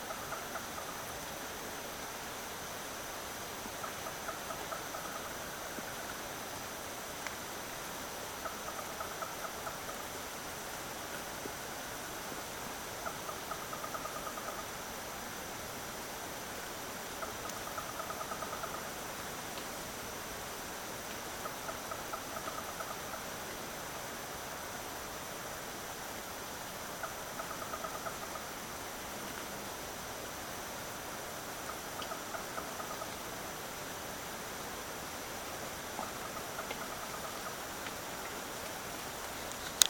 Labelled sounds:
Flores Scops Owl (Otus alfredi)
- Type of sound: call